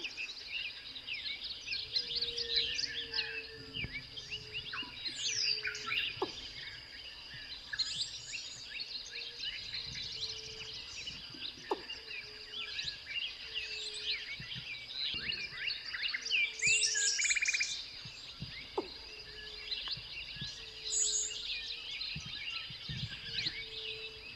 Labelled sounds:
Lesser Roadrunner (Geococcyx velox)
- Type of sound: call